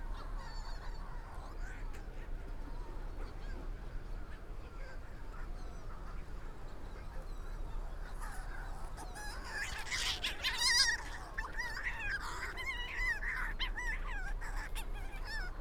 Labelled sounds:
Manx Shearwater (Puffinus puffinus)
- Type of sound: call